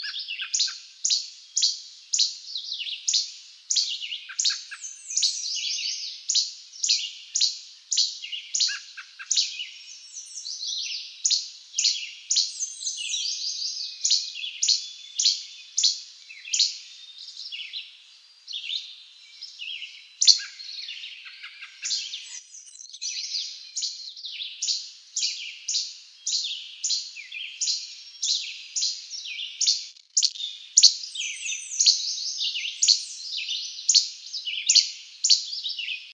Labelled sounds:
Least Flycatcher (Empidonax minimus)
- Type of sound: song